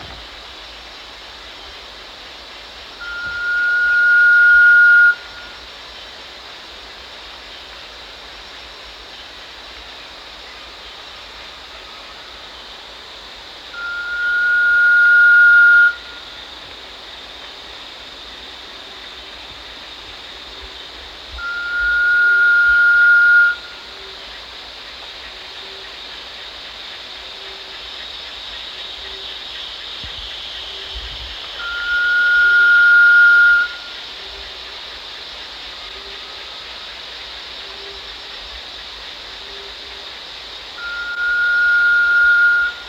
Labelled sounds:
Blue-banded Pitta (Erythropitta arquata)
- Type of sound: song